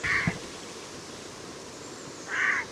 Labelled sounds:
Grey Heron (Ardea cinerea)
- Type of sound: call
- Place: Hermeray, Yvelines, Île-de-France, France
- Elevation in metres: 160
- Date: 2020-06-06 10:00